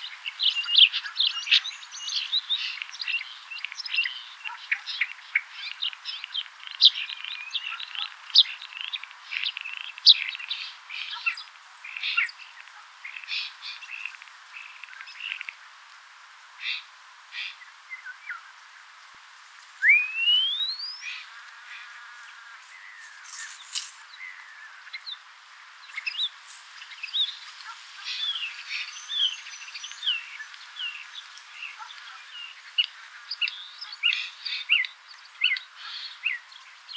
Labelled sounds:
Common Starling (Sturnus vulgaris)
- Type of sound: song